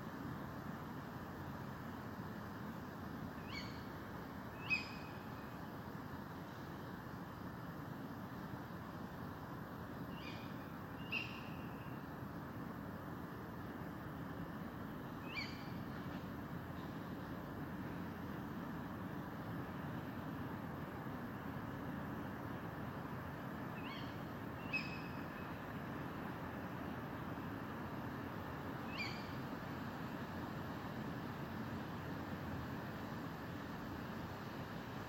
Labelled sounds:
Tawny Owl (Strix aluco)
- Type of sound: call